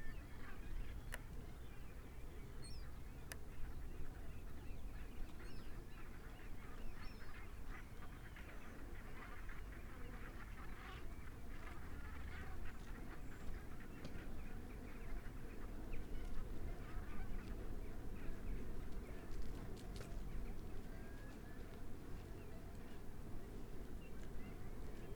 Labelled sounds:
Brant Goose (Branta bernicla)